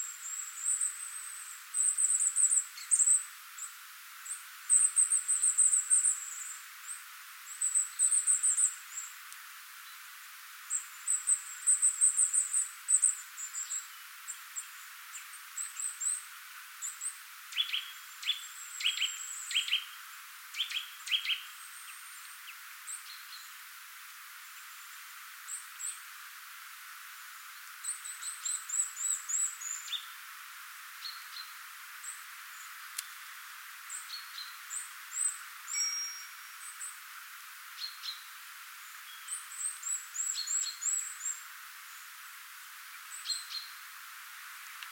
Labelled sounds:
Common Firecrest (Regulus ignicapilla)
- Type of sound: call